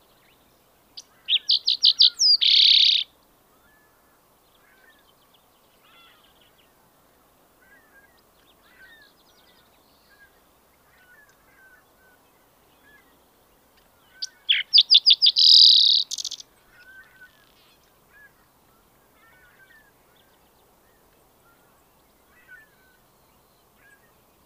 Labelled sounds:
Green-tailed Towhee (Pipilo chlorurus)
- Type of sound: song